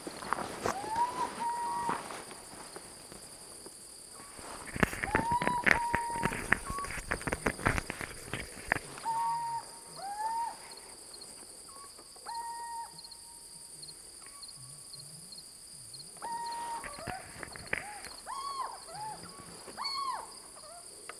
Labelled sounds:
House cricket (Acheta domesticus)
- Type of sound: calling song
- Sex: male
- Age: adult
- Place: Rhodos, rubbish dump above Archangelos, 2007-06-02 loc3, Greece
- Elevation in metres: 350
- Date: 2007-06-02 22:44